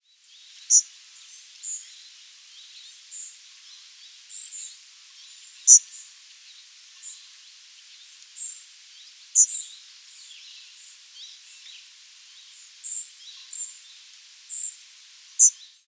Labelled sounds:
Spotted Flycatcher (Muscicapa striata)
- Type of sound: call
- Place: Staupshaugen, Levanger, Nord-Trøndelag, Norway
- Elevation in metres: 20
- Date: 2017-07-17 06:30